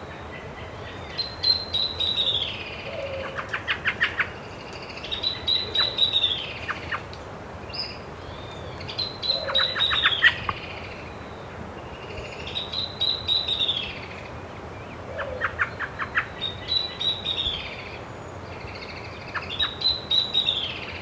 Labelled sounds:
Line-cheeked Spinetail (Cranioleuca antisiensis)
- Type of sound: song